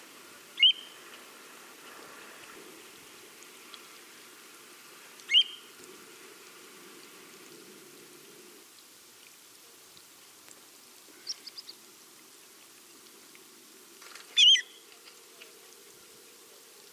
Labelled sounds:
American Golden Plover (Pluvialis dominica)
- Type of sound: call
- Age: juvenile
- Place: Pleubian, Côtes-d'Armor, Bretagne, France
- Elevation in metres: 0
- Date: 2021-10-08 13:30
- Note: These calls are recorded while the bird is posed